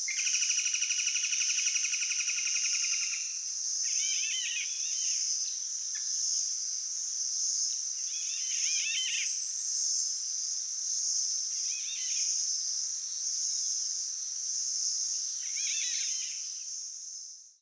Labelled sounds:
Slender-billed Oriole (Oriolus tenuirostris)
- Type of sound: call